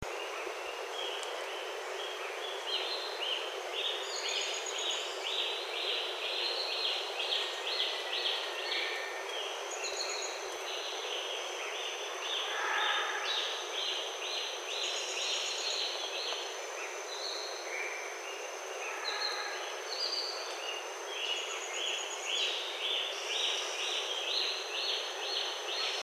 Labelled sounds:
Wing-banded Antbird (Myrmornis torquata)
- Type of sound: song
- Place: Parauapebas, Para, Brazil
- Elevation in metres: 440
- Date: 2012-02-29 10:00